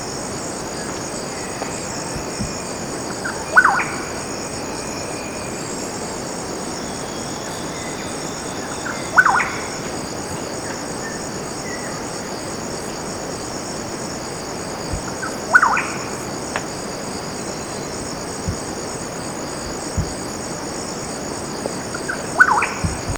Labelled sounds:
Dusky-brown Oriole (Oriolus phaeochromus)
- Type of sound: song